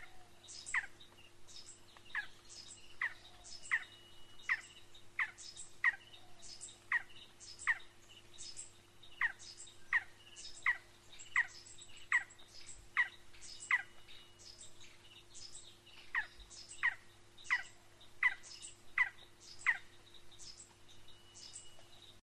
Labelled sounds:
Rufous-vented Tapaculo (Scytalopus femoralis)
- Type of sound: call